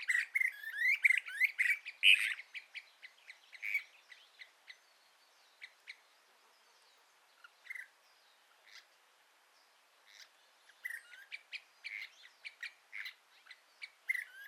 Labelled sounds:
Brown-crested Flycatcher (Myiarchus tyrannulus)
- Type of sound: call